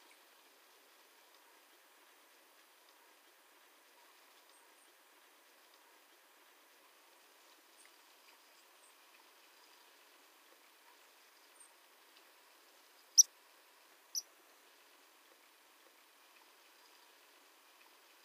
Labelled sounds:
Ochraceous-breasted Flycatcher (Nephelomyias ochraceiventris)
- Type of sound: call